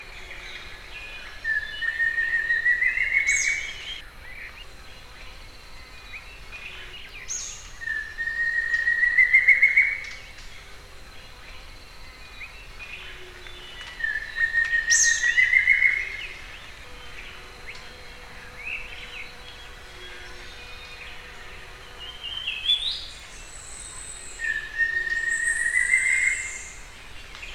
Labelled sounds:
Mayan Antthrush (Formicarius moniliger)
- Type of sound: song
- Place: Valle Nacional road, Oaxaca, Mexico
- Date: 2003-04-16 08:00
- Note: ID certainty 100%. (Archiv. tape 168 side A track 12 seq. B)